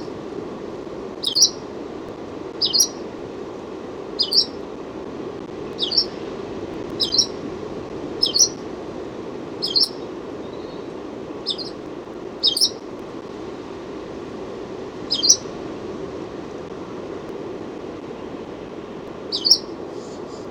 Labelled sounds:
Hume's Leaf Warbler (Phylloscopus humei)
- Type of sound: call